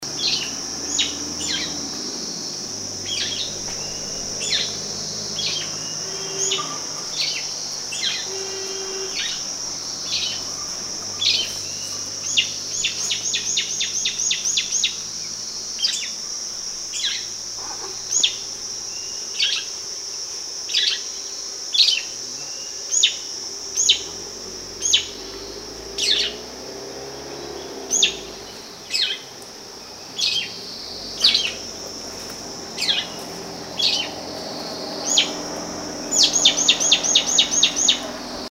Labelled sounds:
Mountain Bulbul (Ixos mcclellandii)
- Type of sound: song
- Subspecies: mcclellandii
- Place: Mongar, Bhutan
- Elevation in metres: 1600
- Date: 2012-11-06 10:30